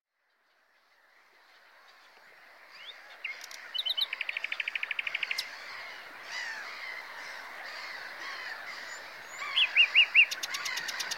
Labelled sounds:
Common Nightingale (Luscinia megarhynchos)
- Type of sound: song
- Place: Medway, England, United Kingdom
- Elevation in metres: 0
- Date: 2017-04-28 10:30